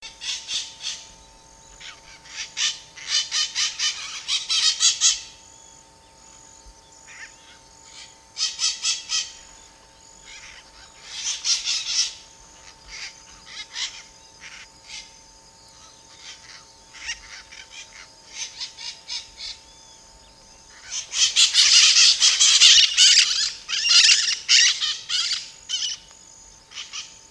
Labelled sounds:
White-eyed Parakeet (Psittacara leucophthalmus)
- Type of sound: song
- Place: Cruzeiro do Sul, Rio Grande do Sul, Brazil
- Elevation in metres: 30
- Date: 2014-06-07 16:00